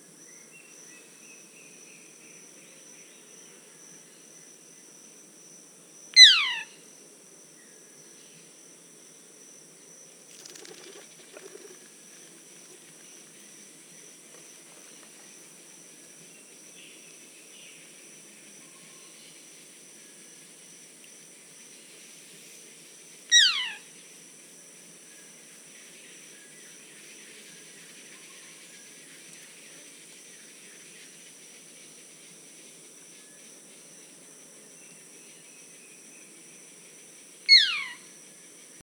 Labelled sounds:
Rufous Twistwing (Cnipodectes superrufus)
- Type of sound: call